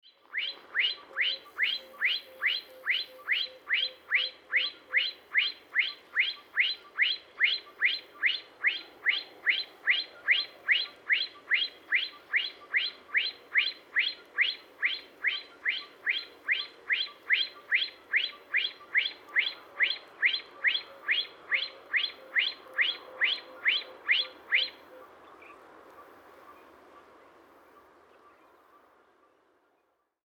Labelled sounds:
Stone Partridge (Ptilopachus petrosus)
- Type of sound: song
- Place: Shai Hills RR, Ghana
- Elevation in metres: 50
- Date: 2017-11-03 09:45